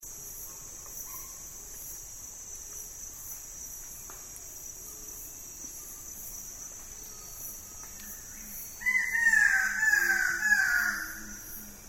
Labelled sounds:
Standardwing (Semioptera wallacii)
- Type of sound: song
- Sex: male
- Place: Foli, Halmahera, Indonesia
- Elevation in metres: 150
- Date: 2011-08-21 06:45
- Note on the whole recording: at a lekking site (but only 2-3 males present)